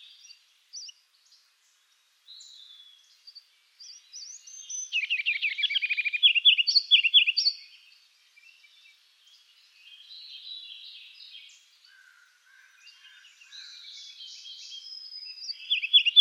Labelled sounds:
Ruby-crowned Kinglet (Corthylio calendula)
- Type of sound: song